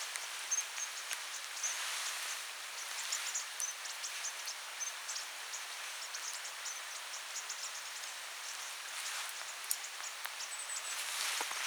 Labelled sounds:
American Bushtit (Psaltriparus minimus)
- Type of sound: call